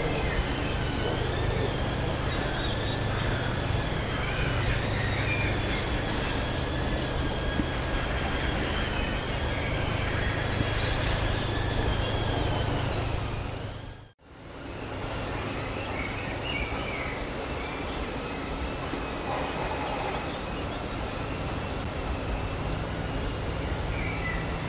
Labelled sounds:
Common Firecrest (Regulus ignicapilla)